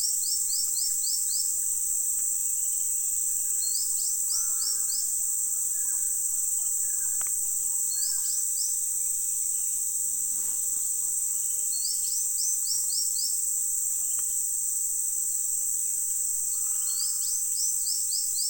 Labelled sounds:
Red-throated Sunbird (Anthreptes rhodolaemus)
- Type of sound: song